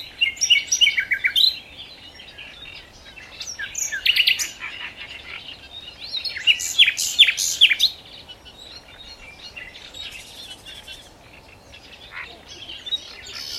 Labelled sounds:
Common Nightingale (Luscinia megarhynchos)
- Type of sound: song